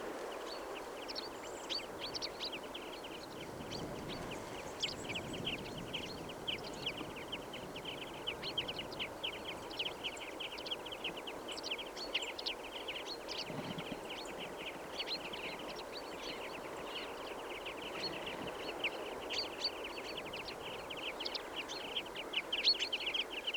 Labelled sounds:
Common Chaffinch (Fringilla coelebs)
- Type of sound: flight call
- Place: Armorique Natural Regional Park (near Ouessant), Finistère, Bretagne, France
- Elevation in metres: 30
- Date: 2018-10-30 09:00